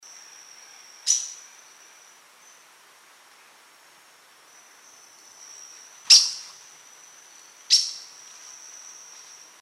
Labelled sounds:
Black-tailed Leaftosser (Sclerurus caudacutus)
- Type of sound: call
- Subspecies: caligineus
- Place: Estação Ecológica de Murici, Murici, Alagoas, Brazil
- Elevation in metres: 560
- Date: 2017-09-08 16:30
- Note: DCB 738-7